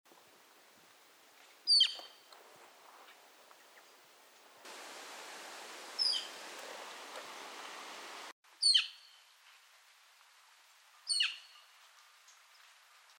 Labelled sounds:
Gilded Flicker (Colaptes chrysoides)
- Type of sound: call
- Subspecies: chrysoides
- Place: near San Jose del Rancho, Baja Sur, Mexico
- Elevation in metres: 850
- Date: 2019-02-21 14:13
- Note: male; interval shortened at 0:02 and 0:08; Km 15